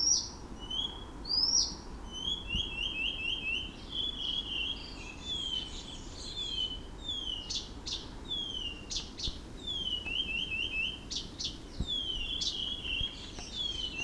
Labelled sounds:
Blyth's Reed Warbler (Acrocephalus dumetorum)
- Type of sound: song